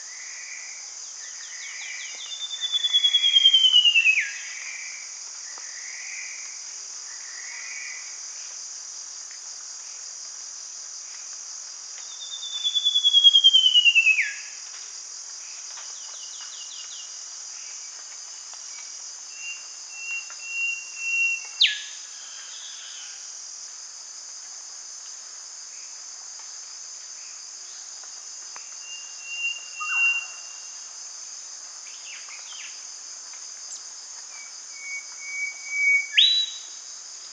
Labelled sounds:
Drab Whistler (Pachycephala griseonota)
- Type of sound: song